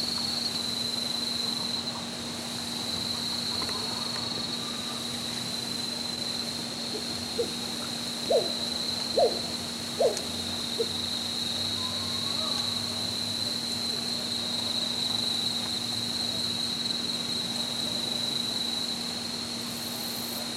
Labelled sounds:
Mottled Owl (Strix virgata)